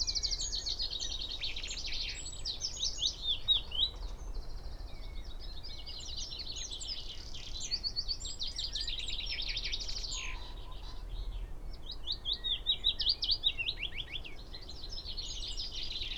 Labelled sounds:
Willow Warbler (Phylloscopus trochilus)
- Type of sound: song